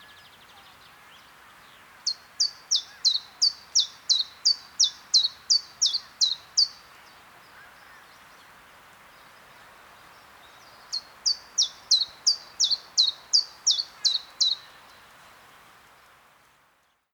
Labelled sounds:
Common Chiffchaff (Phylloscopus collybita)
- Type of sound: song